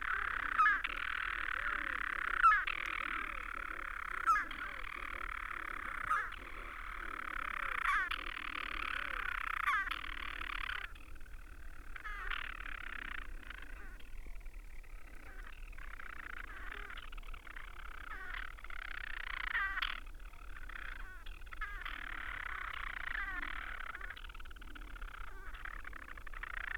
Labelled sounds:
European Storm Petrel (Hydrobates pelagicus)
- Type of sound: song